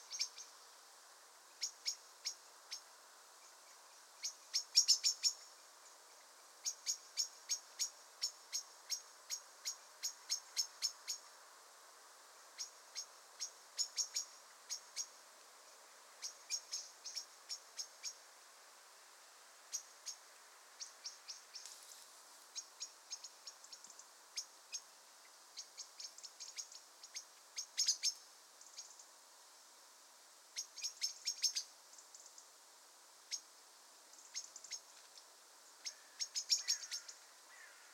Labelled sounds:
Common Blackbird (Turdus merula)
- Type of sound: call